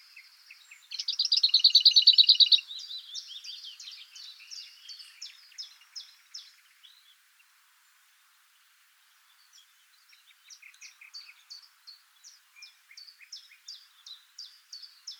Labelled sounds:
Lesser Whitethroat (Curruca curruca)
- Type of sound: song